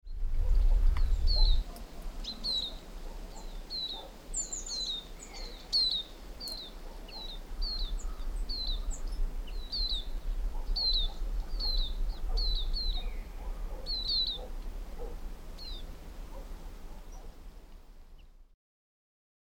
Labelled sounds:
Eurasian Siskin (Spinus spinus)
- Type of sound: call
- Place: Gmina Dzierzgowo, Mława County, Masovian Voivodeship, Poland
- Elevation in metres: 140
- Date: 2018-11-03 07:30